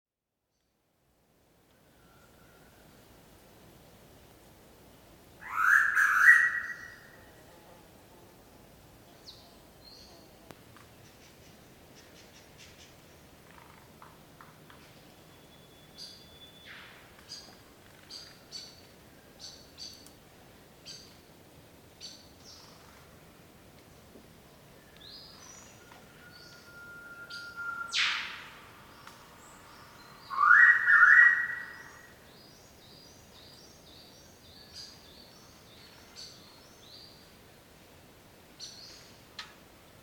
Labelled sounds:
Noisy Pitta (Pitta versicolor)
- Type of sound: call, song
- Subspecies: versicolor
- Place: Border Ranges National Park (near Border Ranges), New South Wales, Australia
- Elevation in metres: 800
- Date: 2013-07-27 09:30
- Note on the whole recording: Some editing done to reduce longer spaces between calls